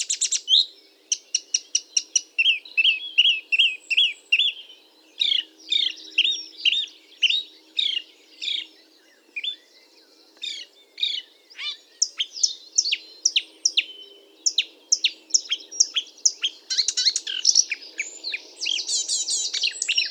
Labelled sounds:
Marsh Warbler (Acrocephalus palustris)
- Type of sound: song